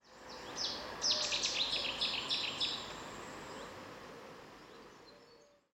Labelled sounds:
Cetti's Warbler (Cettia cetti)
- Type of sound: song
- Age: adult
- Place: Arrondissement de Toulouse (near Cornebarrieu), Haute-Garonne, Occitanie, France
- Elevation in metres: 150
- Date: 2023-05-01 08:08
- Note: In the wind - One song